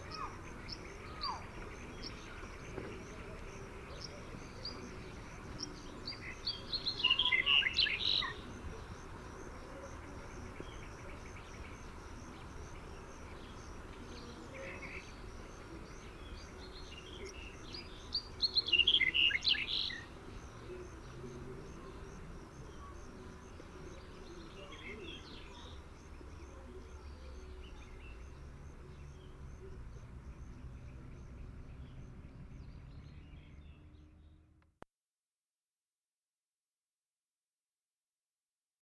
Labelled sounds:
Black-headed Bunting (Emberiza melanocephala)
- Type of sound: song